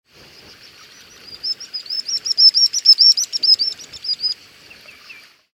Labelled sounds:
Common Sandpiper (Actitis hypoleucos)
- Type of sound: flight call, song
- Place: Općina Pag, Zadarska županija, Croatia
- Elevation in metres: 110
- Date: 2020-08-18 06:00